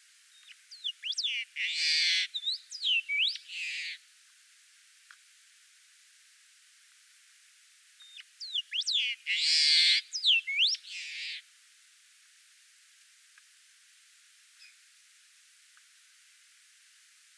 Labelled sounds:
Long-tailed Meadowlark (Leistes loyca)
- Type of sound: song